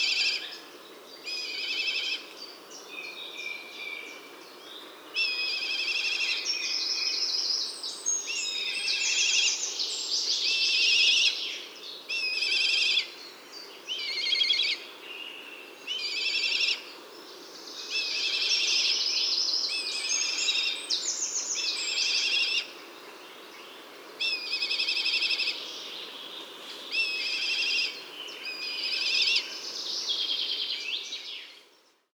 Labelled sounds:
Black Kite (Milvus migrans)
- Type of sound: call